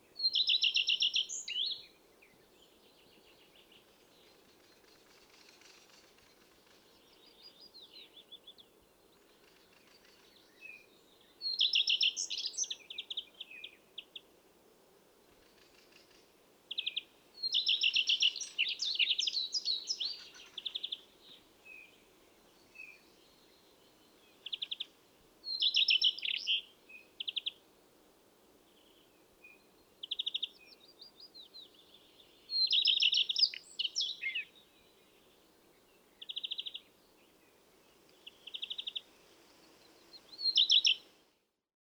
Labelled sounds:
Common Whitethroat (Curruca communis)
- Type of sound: song